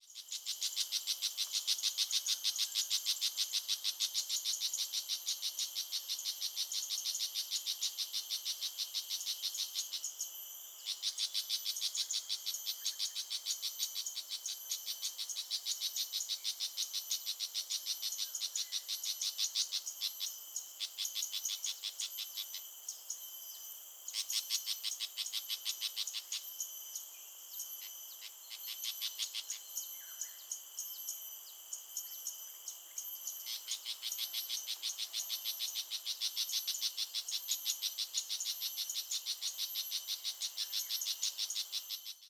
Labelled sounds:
Brown Shrike (Lanius cristatus)
- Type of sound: call
- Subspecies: cristatus
- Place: Kent Ridge Park, Singapore
- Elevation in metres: 50
- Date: 2023-01-21 11:00